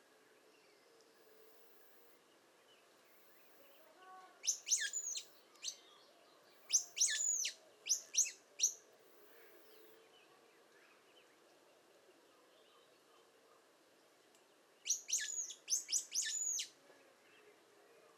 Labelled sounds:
Sulphur-bellied Flycatcher (Myiodynastes luteiventris)
- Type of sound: call